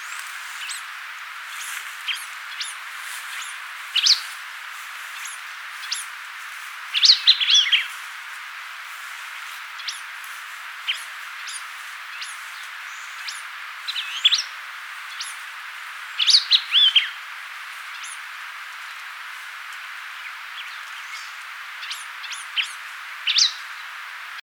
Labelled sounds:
Slaty Vireo (Vireo brevipennis)